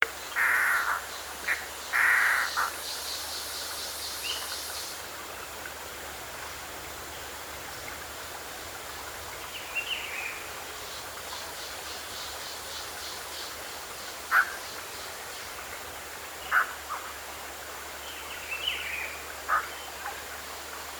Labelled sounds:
Mato Grosso Antbird (Cercomacra melanaria)
- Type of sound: song
- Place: Rosário Oeste, Mato Grosso, Brazil
- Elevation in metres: 200
- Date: 2013-11-20 10:48